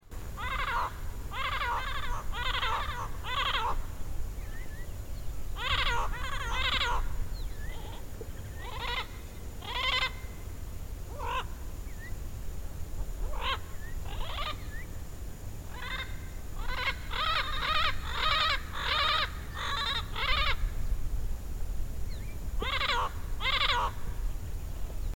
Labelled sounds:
Yellow-headed Amazon (Amazona oratrix)
- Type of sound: song
- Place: Minatitlan, refineria de SAnta Alejandrina, Veracruz, Mexico
- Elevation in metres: 40
- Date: 2013-04-02 08:00
- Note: a couple around the nest